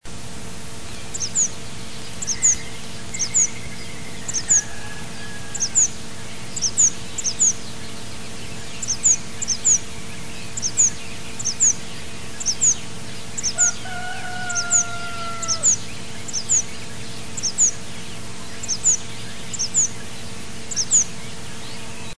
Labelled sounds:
Chestnut-vented Conebill (Conirostrum speciosum)
- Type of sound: song
- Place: RPPN - Fazenda Olho d'Água do Urucu, Parambu, State of Ceará, Brazil
- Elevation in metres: 500
- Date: 2006-03-18 05:50